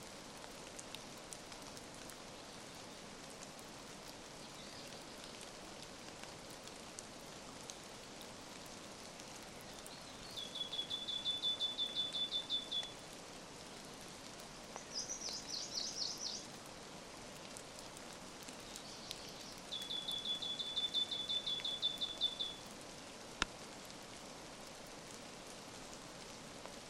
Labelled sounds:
Green-backed Tit (Parus monticolus)
- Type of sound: song